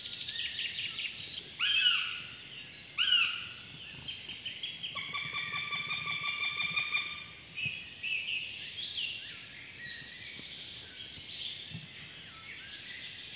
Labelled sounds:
Northern Goshawk (Accipiter gentilis)